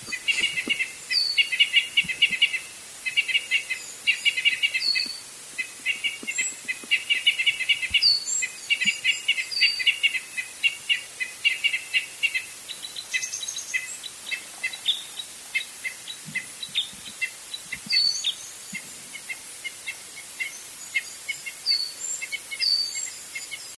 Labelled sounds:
Red Crossbill (Loxia curvirostra)
- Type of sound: call